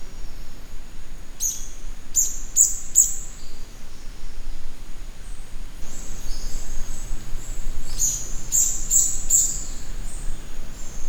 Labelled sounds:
Yellow-margined Flatbill (Tolmomyias flavotectus)
- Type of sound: song
- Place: Rio Caña, Ngäbe-Buglé, Panama
- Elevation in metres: 0
- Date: 2018-09-30 12:58
- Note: These two songs were 1 min 10 sec apart; I edited this recording for length